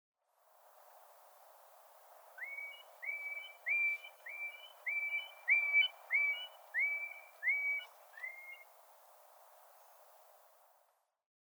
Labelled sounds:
Long-billed Curlew (Numenius americanus)
- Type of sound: flight call
- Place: Lake Crowley, Mono Co, California, United States
- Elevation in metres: 2100
- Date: 2013-05-13 05:41